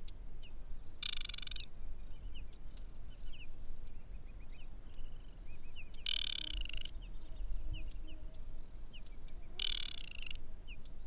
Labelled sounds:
Aquatic Warbler (Acrocephalus paludicola)
- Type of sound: song